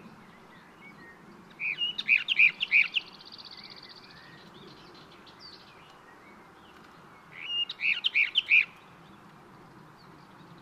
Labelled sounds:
Western Orphean Warbler (Curruca hortensis)
- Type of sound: song